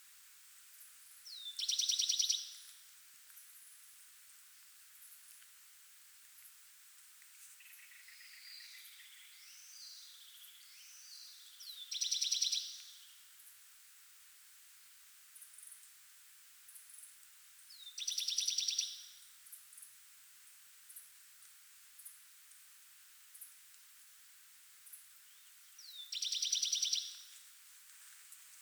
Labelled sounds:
Cinnamon Bracken Warbler (Bradypterus cinnamomeus)
- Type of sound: song
- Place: Mount Kenya Forest (near Kimunye), Mount Kenya Forest, Kirinyaga County, Kenya
- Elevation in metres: 2100
- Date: 2022-04-16 18:00